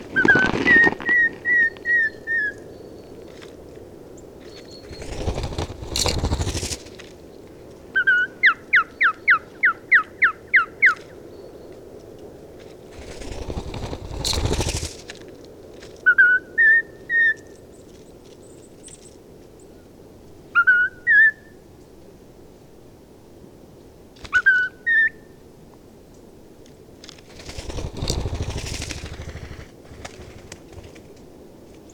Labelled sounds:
Siberian Jay (Perisoreus infaustus)
- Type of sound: song
- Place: Lavskrikeleden, Fulufjällets nationalpark, Älvdalen, Dalarna, Sweden
- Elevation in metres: 750
- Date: 2021-03-08 08:12